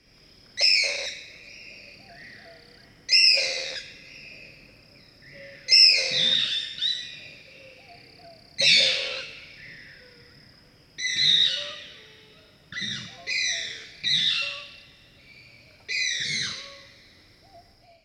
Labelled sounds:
Australasian Swamphen (Porphyrio melanotus)
- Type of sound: call
- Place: Dunn's Swamp, near Rylstone, NSW, Australia
- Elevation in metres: 650
- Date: 2014-11-04 04:30